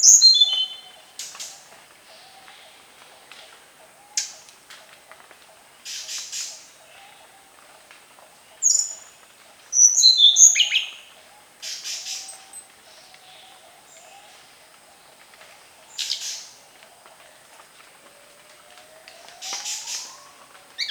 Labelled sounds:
Indochinese Blue Flycatcher (Cyornis sumatrensis)